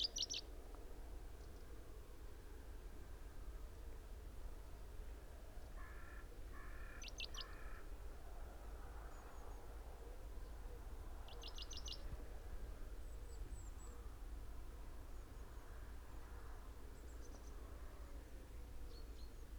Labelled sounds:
Common Chaffinch (Fringilla coelebs)